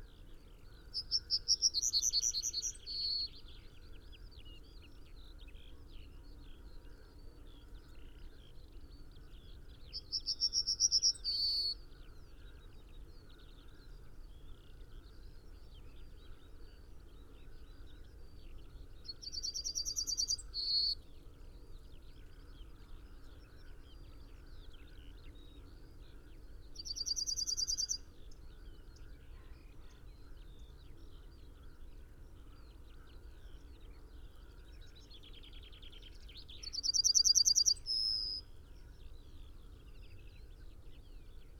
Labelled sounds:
Yellowhammer (Emberiza citrinella)
- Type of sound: song